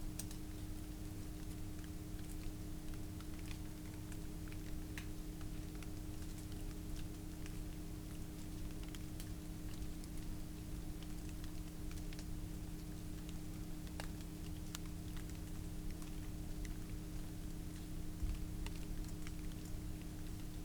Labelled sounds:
Tawny Owl (Strix aluco)
- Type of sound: call